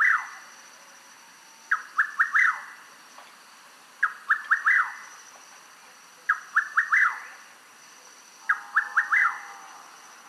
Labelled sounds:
Rufous Nightjar (Antrostomus rufus)
- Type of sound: song